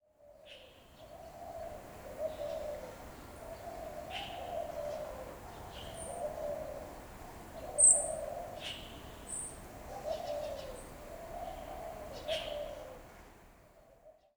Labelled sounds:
Pale Thrush (Turdus pallidus)
- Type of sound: call, flight call
- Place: Tianlin Community, Shanghai, China
- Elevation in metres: 10
- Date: 2022-11-13 06:24